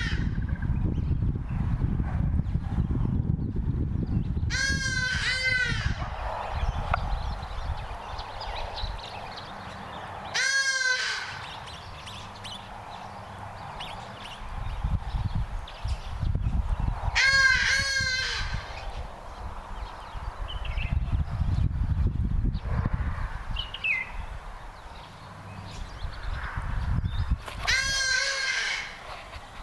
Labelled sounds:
Hadada Ibis (Bostrychia hagedash)